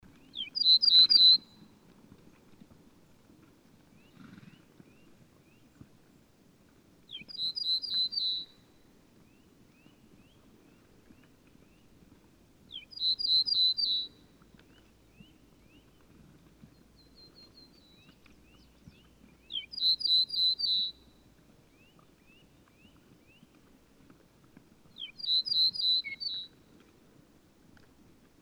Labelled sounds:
Ortolan Bunting (Emberiza hortulana)
- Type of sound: song
- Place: Chuluut Gol, Mongolia
- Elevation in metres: 2240
- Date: 2013-05-24 07:58